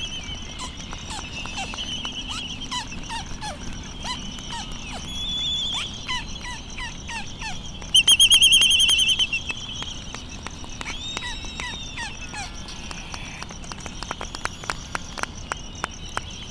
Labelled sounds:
Laysan Albatross (Phoebastria immutabilis)